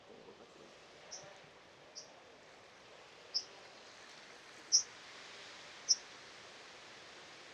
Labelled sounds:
White-throated Dipper (Cinclus cinclus)
- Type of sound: flight call
- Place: Menétrux-en-Joux, Jura, Bourgogne-Franche-Comté, France
- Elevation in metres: 650
- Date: 2021-03-27 09:00